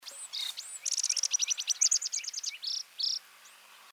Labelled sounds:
Botteri's Sparrow (Peucaea botterii)
- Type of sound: interaction
- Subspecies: arizonae
- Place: Rodeo, Hidalgo County, New Mexico, United States
- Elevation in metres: 1200
- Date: 2012-07-08 07:49
- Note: agonistic interaction between two males; excerpted from another recording to highlight the interaction vocalization